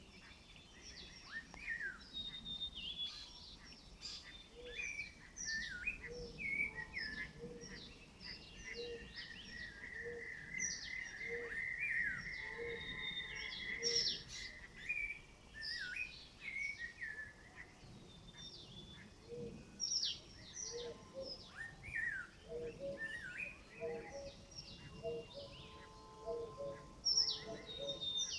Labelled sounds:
Grey-sided Laughingthrush (Pterorhinus caerulatus)